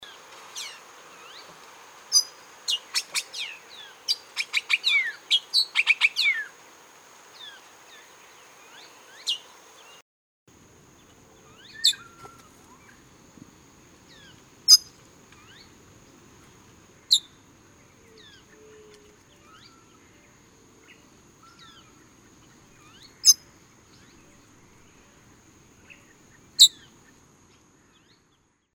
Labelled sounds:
Blue-grey Saltator (Saltator coerulescens)
- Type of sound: call, song
- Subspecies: coerulescens
- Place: Passo do Lontra, Pantanal de Miranda, MS, Brazil
- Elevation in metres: 90
- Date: 2000-01-14 07:40
- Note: Single bird in vegetation beside the road, eating flowers